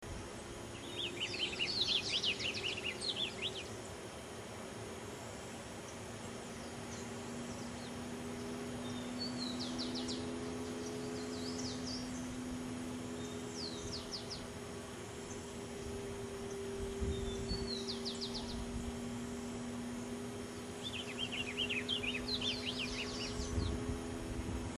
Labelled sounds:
Diademed Tanager (Stephanophorus diadematus)
- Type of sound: song
- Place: Mina Valencia, Lavalleja, Uruguay
- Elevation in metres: 00
- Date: 2006-09-24 8:55